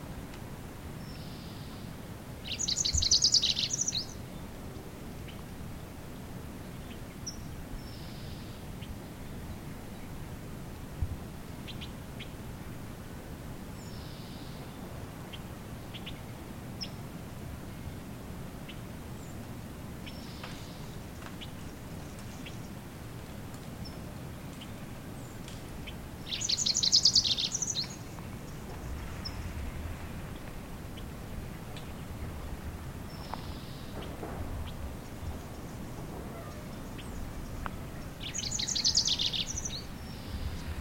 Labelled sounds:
Rufous-crowned Sparrow (Aimophila ruficeps)
- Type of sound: song